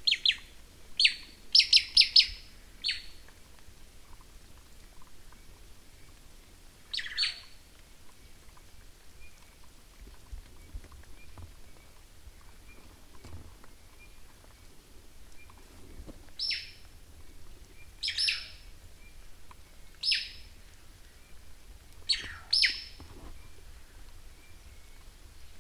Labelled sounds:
Rwenzori Turaco (Gallirex johnstoni)
- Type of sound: call